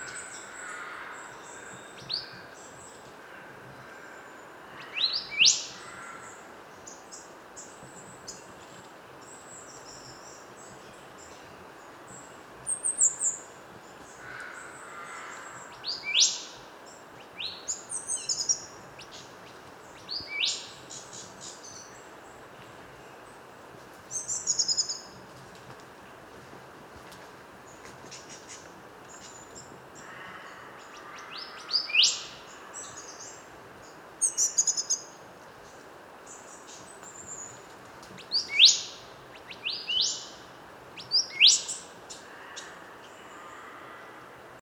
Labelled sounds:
Australian Golden Whistler (Pachycephala pectoralis)
- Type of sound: call